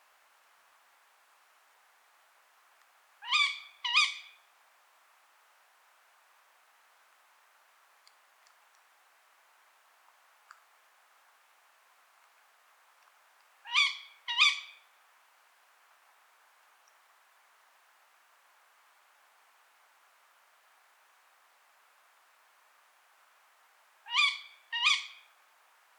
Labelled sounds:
Tawny Owl (Strix aluco)